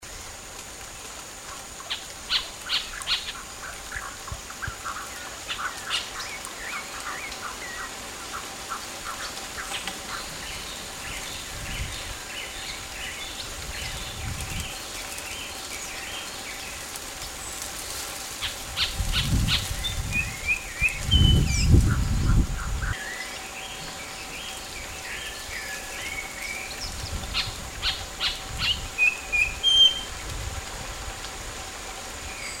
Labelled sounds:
Yellow Oriole (Icterus nigrogularis)
- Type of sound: song
- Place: Puerto Lopez, Meta, Colombia
- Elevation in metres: 170
- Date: 2013-03-02 09:00